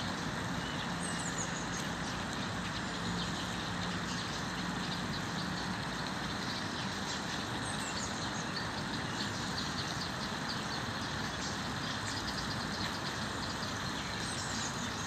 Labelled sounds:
Eurasian Reed Warbler (Acrocephalus scirpaceus)
- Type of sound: song